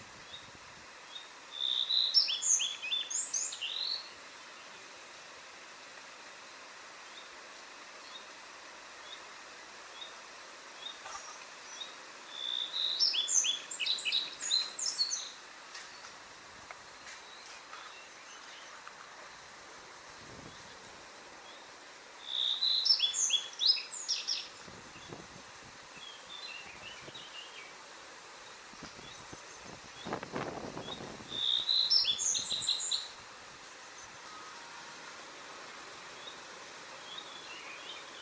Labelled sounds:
Common Redstart (Phoenicurus phoenicurus)
- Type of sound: song